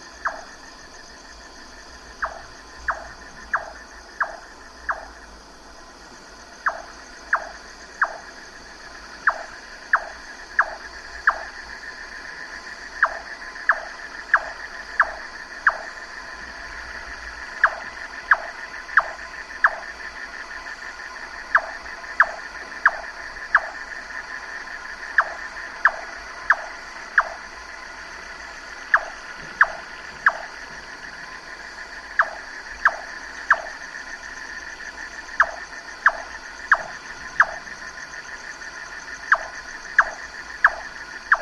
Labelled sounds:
Large-tailed Nightjar (Caprimulgus macrurus)
- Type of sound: song